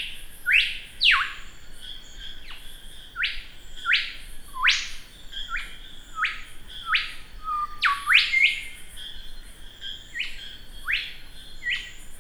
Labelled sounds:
Oriole Whistler (Pachycephala orioloides)
- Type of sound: song